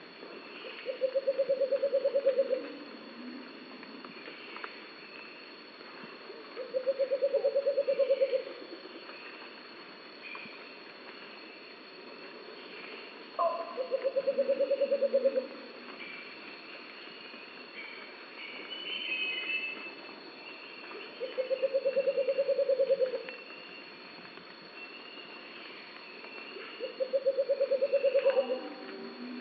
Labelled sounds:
Negros Bleeding-heart (Gallicolumba keayi)
- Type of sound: song
- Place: Libertad (near Buruanga), Aklan, Western Visayas, Philippines
- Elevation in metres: 360
- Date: 2017-05-27 07:00